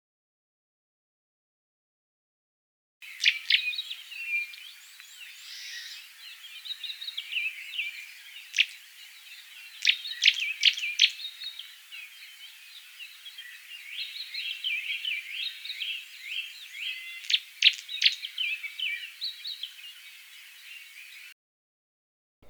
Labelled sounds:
Grey-backed Camaroptera (Camaroptera brevicaudata)
- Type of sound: call
- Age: adult
- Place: Kigwambimbi, Iringa District, Tanzania
- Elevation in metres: 1600
- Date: 2023-11-08 06:22
- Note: Highpass filter at 1715HZ applied. Mixed deciduous / Miombo woodland. Original cut to be uploaded to MLNS archive